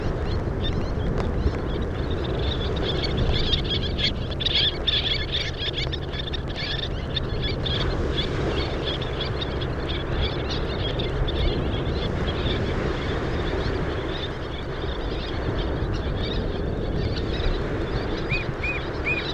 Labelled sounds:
Little Tern (Sternula albifrons)
- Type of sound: call
- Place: Ireland (near Kilcoole), Wicklow, County Wicklow, Ireland
- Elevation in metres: 30
- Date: 2021-05-05 17:00
- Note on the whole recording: With rain